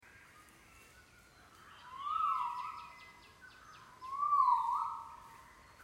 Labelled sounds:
Magnificent Riflebird (Ptiloris magnificus)
- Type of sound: song
- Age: adult
- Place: Lockhart River, Cook Shire, Queensland, Australia
- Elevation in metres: 40
- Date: 2022-09-25 06:45
- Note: A bird calling twice from the Greenhoose rainforest garden